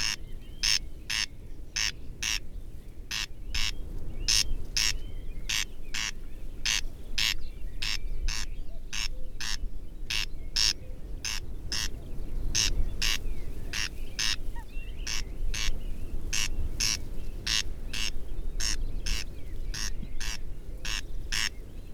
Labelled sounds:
Corn Crake (Crex crex)
- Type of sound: song